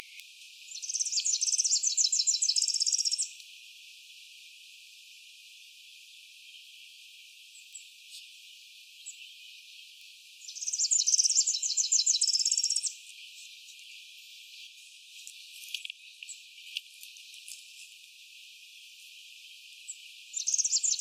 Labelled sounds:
Tropical Parula (Setophaga pitiayumi)
- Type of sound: song
- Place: Morro de Calzada, San Martin, Peru
- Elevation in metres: 1000
- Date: 2006-09-28 09:00